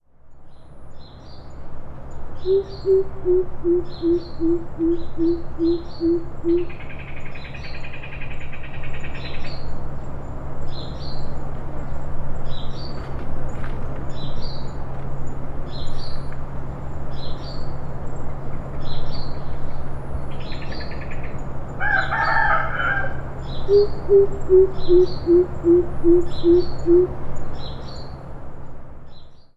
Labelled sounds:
Greater Coucal (Centropus sinensis)
- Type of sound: song
- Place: Koh Mun Nai, Amphoe Klaeng, Rayong Province, Thailand
- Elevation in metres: 30
- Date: 2015-05-15 17:00